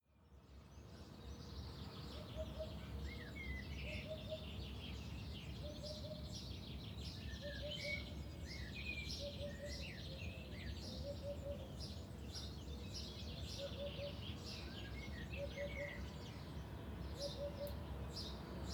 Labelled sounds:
Eurasian Hoopoe (Upupa epops)
- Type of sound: song
- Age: adult
- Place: Hochdorf / Enz, Baden-Württemberg, Germany
- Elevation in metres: 360
- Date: 2019-06-12 06:06
- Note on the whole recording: Village. High-pass filter 75 Hz 48 dB. More info see XC488411